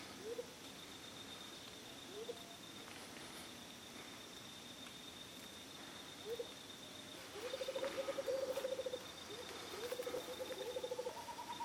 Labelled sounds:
Amazonian Motmot (Momotus momota)
- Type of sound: call, song
- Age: adult
- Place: Caturaí-Goiás Rio dos peixes, Brazil
- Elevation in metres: 700
- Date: 2023-05-09 6:01
- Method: in the hand